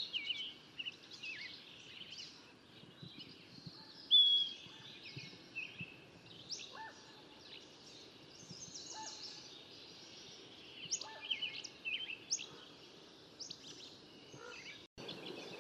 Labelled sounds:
Northern Raven (Corvus corax)
- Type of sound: call